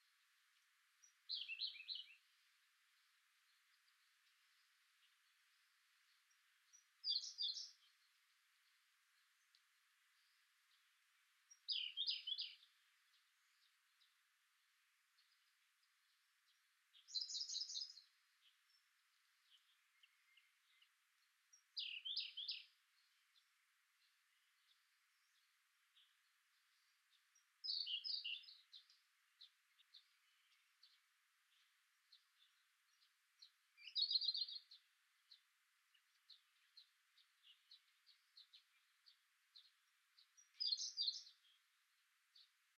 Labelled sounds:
Yellow-rumped Flycatcher (Ficedula zanthopygia)
- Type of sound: song